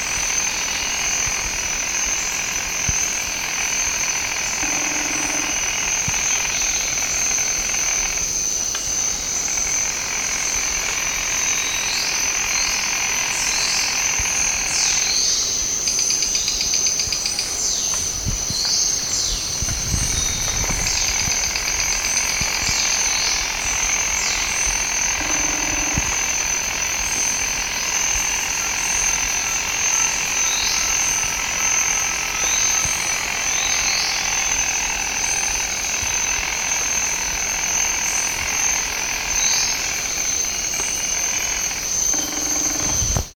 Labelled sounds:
Cinnamon-rumped Foliage-gleaner (Philydor pyrrhodes)
- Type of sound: Agitated song?